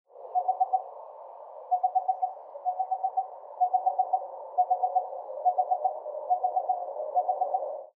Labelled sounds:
Crimson-fronted Barbet (Psilopogon rubricapillus)
- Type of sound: song
- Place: Ella, Sri Lanka
- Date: 2016-03-25 10:30